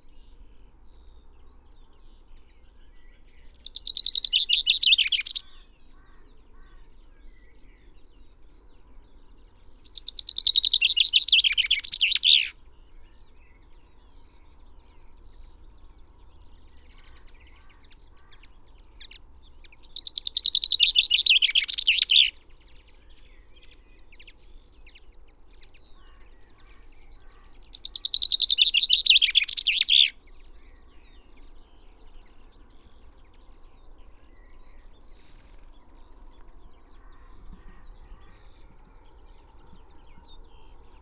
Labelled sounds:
Common Chaffinch (Fringilla coelebs)